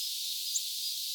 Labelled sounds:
Myrtle Warbler (Setophaga coronata)
- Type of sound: flight call
- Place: Sandy Hook, Monmouth Co., NJ, United States
- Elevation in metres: 0
- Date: 2022-02-11 08:00